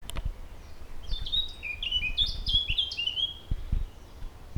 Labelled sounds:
Eurasian Blackcap (Sylvia atricapilla)
- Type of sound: song
- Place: Nyköping--Brandholmen, Sweden
- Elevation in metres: 10
- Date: 2020-05-30 11:41